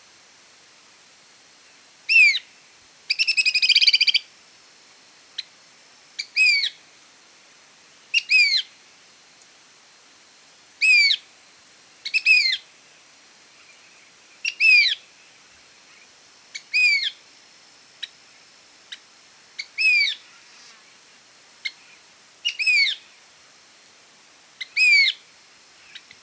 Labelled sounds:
Western Fire-eye (Pyriglena maura)